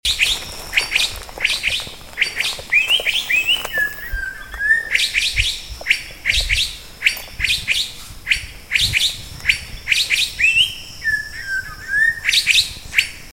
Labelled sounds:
Philippine Fairy-bluebird (Irena cyanogastra)
- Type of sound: call
- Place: Mount Isarog, Camarines Sur Province, Luzon, Philippines
- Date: 2006-01-01
- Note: agitated calls